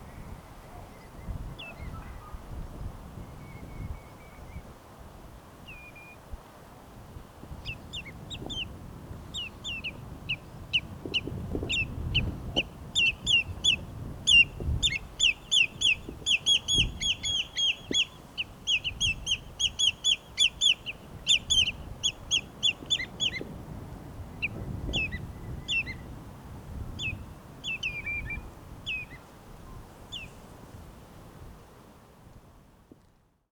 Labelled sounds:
Common Redshank (Tringa totanus)